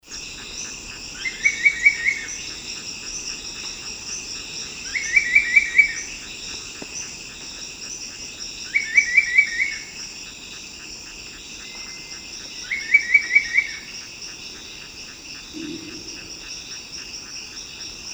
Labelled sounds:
Bright-rumped Attila (Attila spadiceus)
- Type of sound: two different calls
- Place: Reserva Extrativista Alto Juruá. Foz do Tejo, Brazil
- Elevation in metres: 220
- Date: 1999-09-28 09:53
- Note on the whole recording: várzea forest - same bird as in XC200447 - on playback came down to 12 m and gave series of calls - gave second, short, sharp call as it flew off